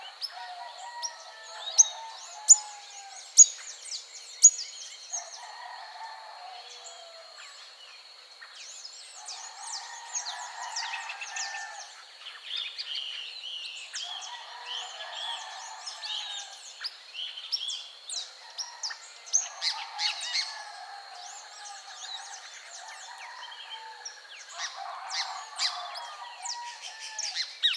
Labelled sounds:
Yellow-olive Flatbill (Tolmomyias sulphurescens)
- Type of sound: song
- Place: Mana Dulce, Cundinamarca, Colombia
- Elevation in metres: 380
- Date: 2020-03-06 07:00